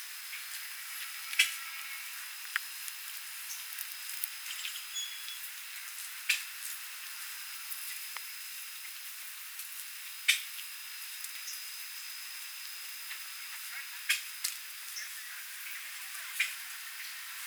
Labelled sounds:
Great-tailed Grackle (Quiscalus mexicanus)
- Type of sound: call
- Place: Topolobampo, Ahome, Sinaloa, Mexico
- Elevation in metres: 40
- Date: 2020-01-09 09:00
- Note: motorola G5 plus y app recforge ll